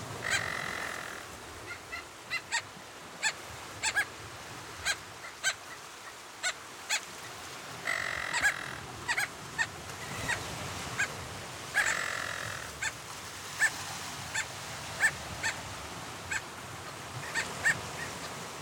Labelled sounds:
Bridled Tern (Onychoprion anaethetus)
- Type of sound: call